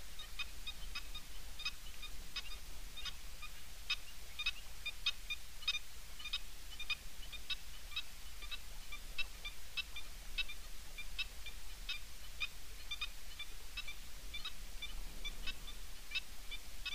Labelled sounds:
Black-winged Stilt (Himantopus himantopus)
- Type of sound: call